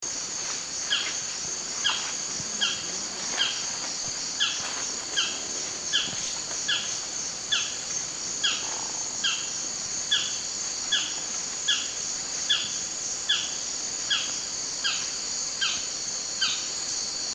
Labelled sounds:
Saffron-crested Tyrant-Manakin (Neopelma chrysocephalum)
- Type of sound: call
- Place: Allpahuayo-Mishana Reserve, Loreto, Peru
- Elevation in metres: 120
- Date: 2004-08-18